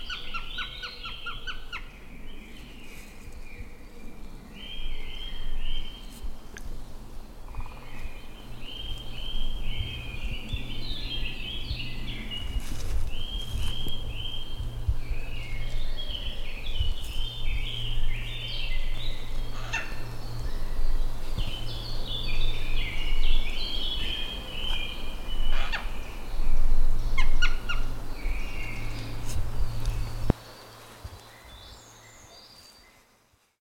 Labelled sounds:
Eurasian Jay (Garrulus glandarius)
- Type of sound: imitation